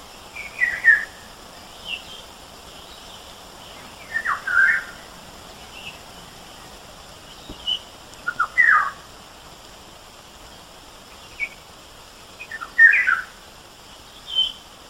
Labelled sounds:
Eurasian Golden Oriole (Oriolus oriolus)
- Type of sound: song